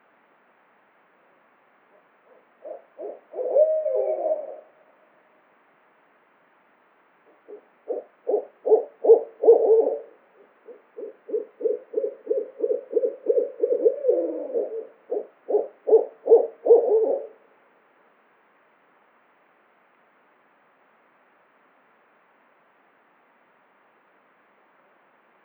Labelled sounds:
Barred Owl (Strix varia)
- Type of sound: song